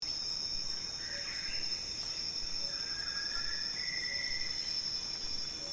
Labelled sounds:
Eastern Bearded Greenbul (Criniger chloronotus)
- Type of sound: song
- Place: Mbam et Djerem National Park, WCS research station for Chimpanzee studies, main camp, Cameroon
- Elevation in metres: 750
- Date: 2019-03-04 10:00
- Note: Same male as XC498548, but three minutes later